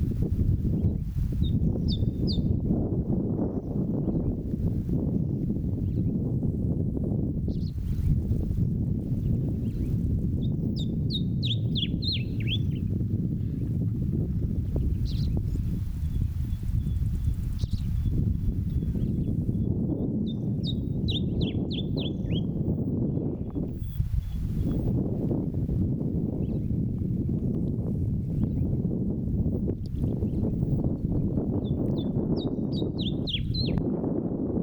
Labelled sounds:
Cape Bunting (Emberiza capensis)